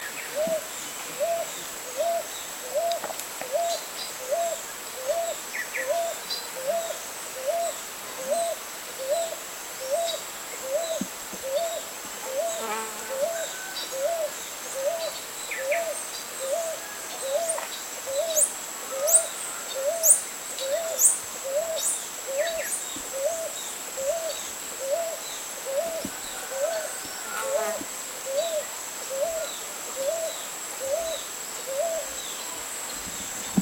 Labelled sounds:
Ruddy Ground Dove (Columbina talpacoti)
- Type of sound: song
- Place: Roura, Cacao, French Guiana
- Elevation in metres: 160
- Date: 2018-10-20 10:30